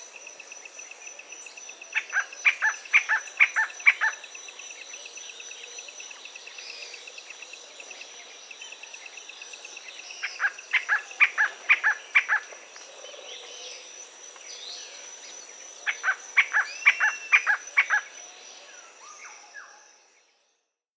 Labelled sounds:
Jet Antbird (Cercomacra nigricans)
- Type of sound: song
- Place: Mana Dulce, Cundinamarca, Colombia
- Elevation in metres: 380
- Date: 2020-05-03 07:00